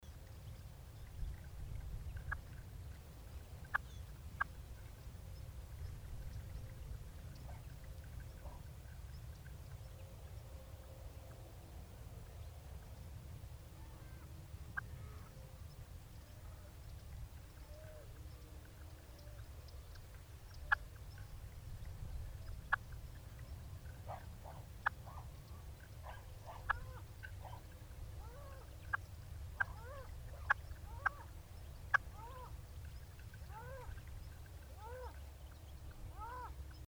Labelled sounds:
Red-legged Partridge (Alectoris rufa)
- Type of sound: song
- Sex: male
- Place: La Janda (near Medina-Sidonia), Cádiz, Andalucía, Spain
- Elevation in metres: 260
- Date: 2017-12-18